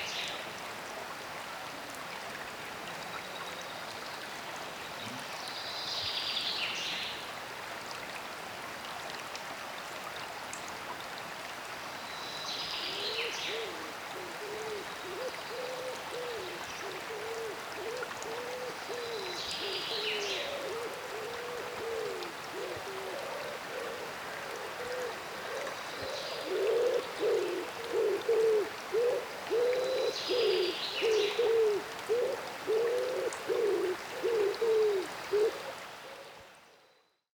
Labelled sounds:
Common Wood Pigeon (Columba palumbus)
- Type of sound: song